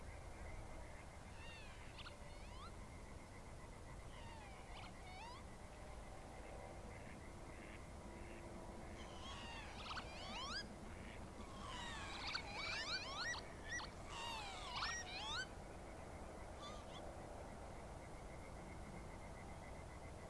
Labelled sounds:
Northern Lapwing (Vanellus vanellus)
- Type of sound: call, flight call, song
- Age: adult
- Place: Arrondissement d'Abbeville (near Ponthoile), Somme, Hauts-de-France, France
- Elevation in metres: 0
- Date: 2021-04-20 23:21
- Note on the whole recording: Compilation of sounds recorded on this marsh that evening